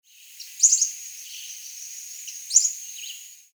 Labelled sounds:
Sao Paulo Tyrannulet (Phylloscartes paulista)
- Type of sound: call
- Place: Ocampos, San Rafael, Itapua, Paraguay
- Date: 2001-10-19